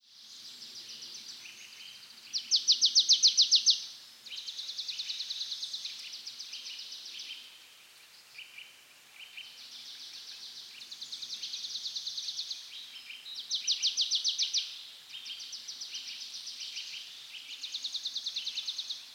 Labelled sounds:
Marsh Tit (Poecile palustris)
- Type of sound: call, song
- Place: Hochtaunuskreis (near Neu-Anspach), Darmstadt, Hessen, Germany
- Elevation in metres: 550
- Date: 2020-03-18 15:30
- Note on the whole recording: There were several birds high up in the trees. song? call?